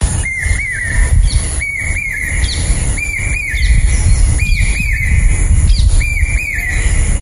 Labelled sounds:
Common Hawk-Cuckoo (Hierococcyx varius)
- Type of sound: song
- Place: badureliya western province, Sri Lanka
- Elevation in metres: 30
- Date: 2020-09-04 08:30